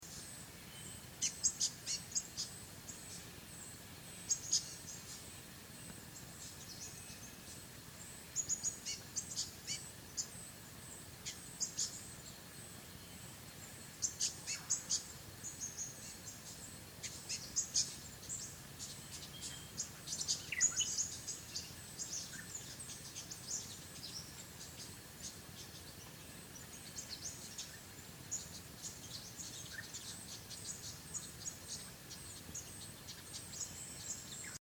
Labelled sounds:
Brown Thornbill (Acanthiza pusilla)
- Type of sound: call
- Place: Bellawongarah, NSW, Australia
- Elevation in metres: 420
- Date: 2011-12-21 17:13